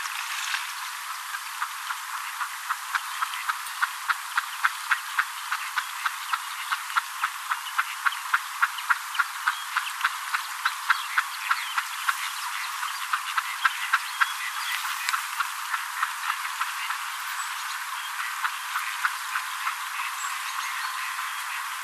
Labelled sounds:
Mallard (Anas platyrhynchos)
- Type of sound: courtship call
- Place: Bajo Bidasoa (near Irun), Gipuzkoa, Basque Country, Spain
- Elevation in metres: 0
- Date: 2014-01-21 13:00